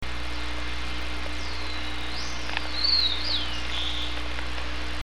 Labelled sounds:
Red-headed Manakin (Dixiphia rubrocapilla)
- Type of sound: song
- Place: Brazil Parque Dois Irmãos, Recife, Pernambuco, Brazil
- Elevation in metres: 0
- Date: 2003-10-04 10:00